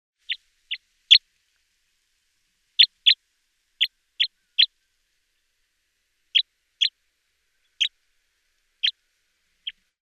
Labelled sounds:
Red Crossbill (Loxia curvirostra)
- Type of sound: flight call
- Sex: male
- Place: Krynica Morska, nowodworski, pomorskie, Poland
- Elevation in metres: 0
- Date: 2017-10-01 11:00
- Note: Cd